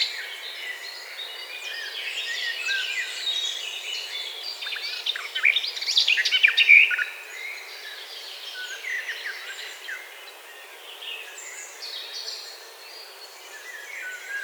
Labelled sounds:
Garden Warbler (Sylvia borin)
- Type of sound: song